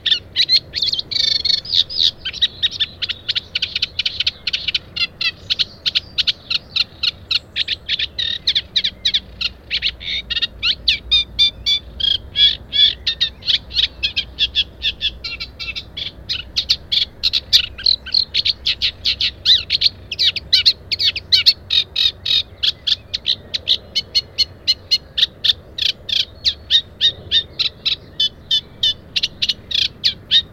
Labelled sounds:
Eurasian Reed Warbler (Acrocephalus scirpaceus)
- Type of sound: song